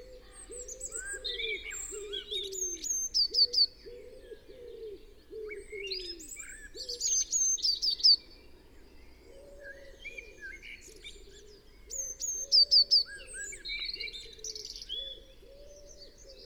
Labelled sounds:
Eurasian Blue Tit (Cyanistes caeruleus)
- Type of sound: call